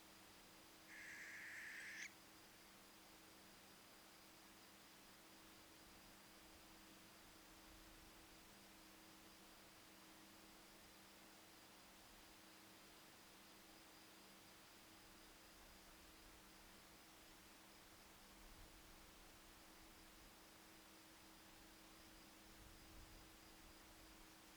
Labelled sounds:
Western Barn Owl (Tyto alba)
- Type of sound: call
- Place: Sweihan, Eastern Region, Abu Dhabi, United Arab Emirates
- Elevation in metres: 170
- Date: 2018-10-07 02:05